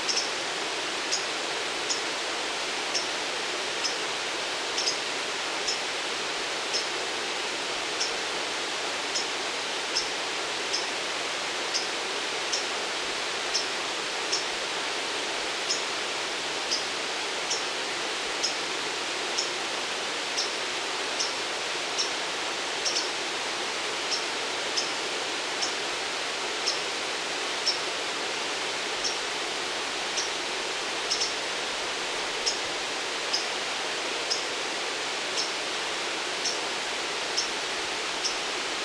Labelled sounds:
Rufous-breasted Leaftosser (Sclerurus scansor)
- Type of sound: call